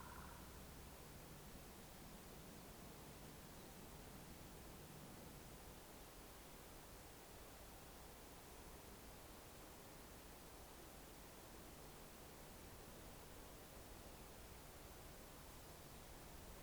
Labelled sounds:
European Nightjar (Caprimulgus europaeus)